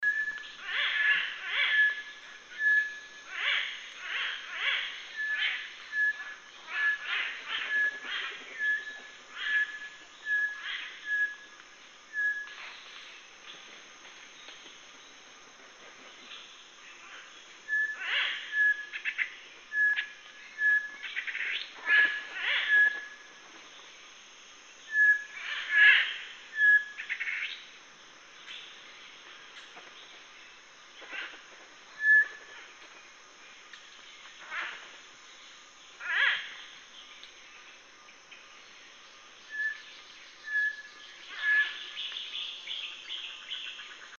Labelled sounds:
Margaret's Batis (Batis margaritae)
- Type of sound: song
- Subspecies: kathleenae
- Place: Imanda Forest, Copperbelt Province, Zambia
- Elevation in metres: 1200
- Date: 2021-12-15